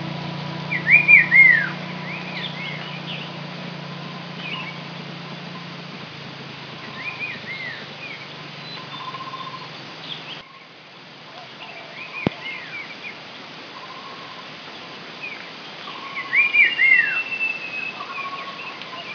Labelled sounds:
Scarlet-faced Liocichla (Liocichla ripponi)
- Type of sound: song
- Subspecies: ripponi
- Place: Doi Ang Khang, Chiang Mai, Thailand
- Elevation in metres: 1600
- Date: 2014-07-22 08:05